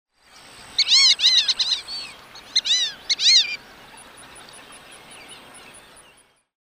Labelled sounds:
Fulvous Whistling Duck (Dendrocygna bicolor)
- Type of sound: flight call
- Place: Lake Apopka Wildlife Drive, Orange County, Florida, United States
- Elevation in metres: 20
- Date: 2018-05-13 12:45
- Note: four landing